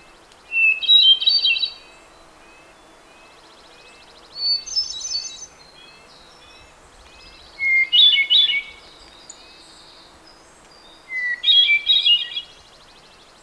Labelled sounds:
Hermit Thrush (Catharus guttatus)
- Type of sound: song